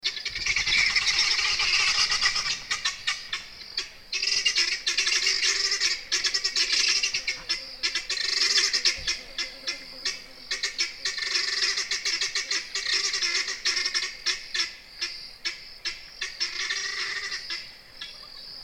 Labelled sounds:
Helmeted Guineafowl (Numida meleagris)
- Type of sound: alarm call
- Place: Mmabolela Reserve, Limpopo, South Africa
- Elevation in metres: 750
- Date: 2014-11-22 06:15
- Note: Alarm calls as I return to pick up my microphones after 90 minutes of recording the sounds of the bush. Recorded under a Boabab tree in the bushveld. Recording amplified significantly